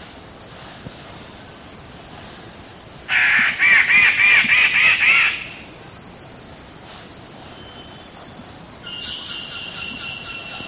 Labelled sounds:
Standardwing (Semioptera wallacii)
- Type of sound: song